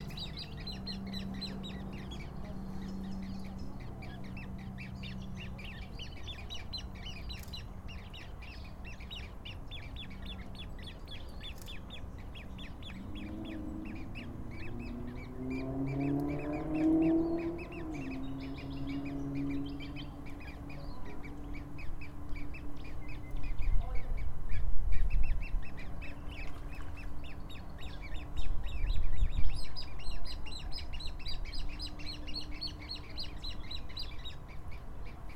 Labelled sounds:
Great Crested Grebe (Podiceps cristatus)
- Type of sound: begging call
- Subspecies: australis
- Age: juvenile
- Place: Herdsman Lake, City of Stirling, Western Australia, Australia
- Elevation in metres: 10
- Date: 2021-11-20 16:30
- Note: Begging call of juvenile. Recording not otherwise modified. Weather clear (cloud cover <5%) and warm